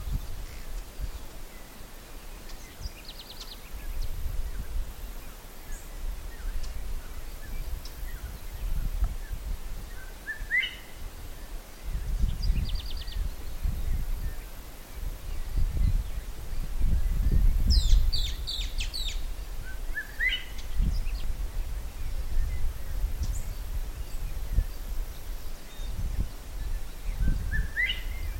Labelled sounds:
Spot-bellied Bobwhite (Colinus leucopogon)
- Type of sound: song